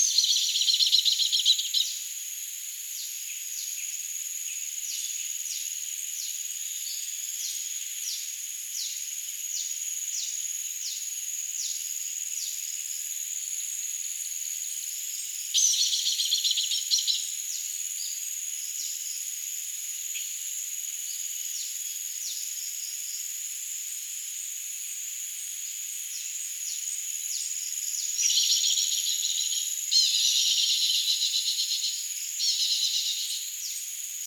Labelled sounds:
Brahminy Kite (Haliastur indus)
- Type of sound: song